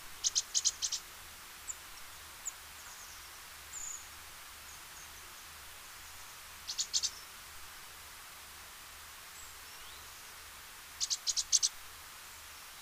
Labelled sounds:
Great Tit (Parus major)